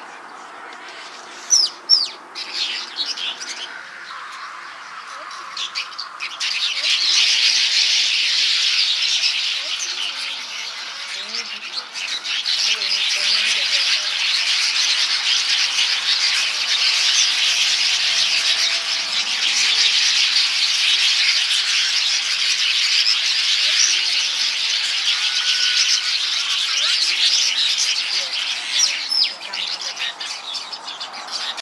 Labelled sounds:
Preuss's Cliff Swallow (Petrochelidon preussi)
- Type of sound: call